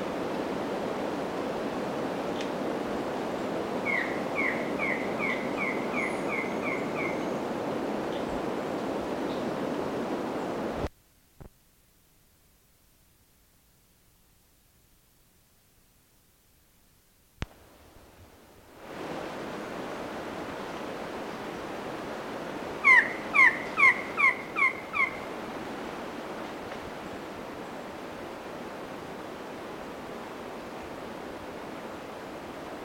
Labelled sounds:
Uniform Antshrike (Thamnophilus unicolor)
- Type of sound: song